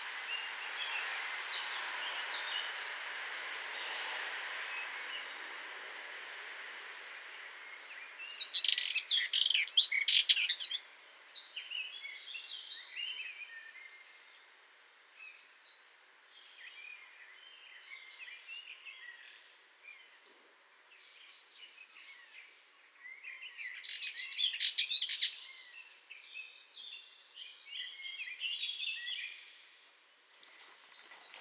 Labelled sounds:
Common Firecrest (Regulus ignicapilla)
- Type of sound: song